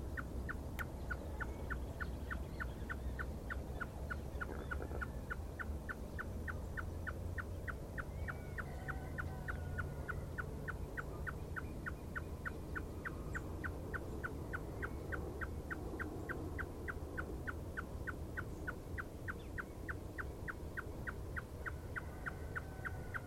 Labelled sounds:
Marsh Tapaculo (Scytalopus iraiensis)
- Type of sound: song